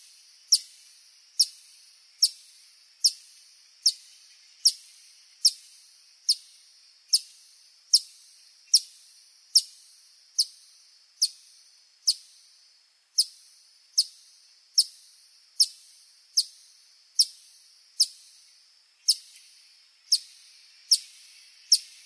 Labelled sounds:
Rivoli's Hummingbird (Eugenes fulgens)